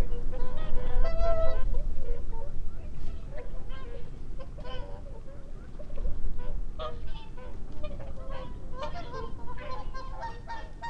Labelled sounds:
Whooper Swan (Cygnus cygnus)